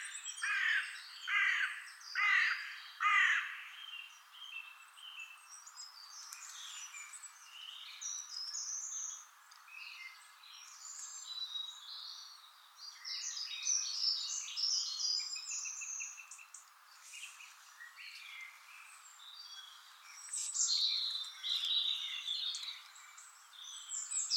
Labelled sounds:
European Robin (Erithacus rubecula)